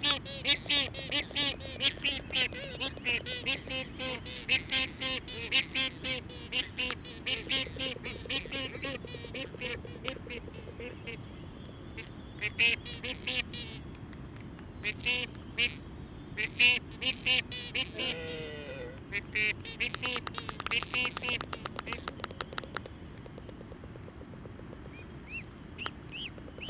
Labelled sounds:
Black-footed Albatross (Phoebastria nigripes)
- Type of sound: call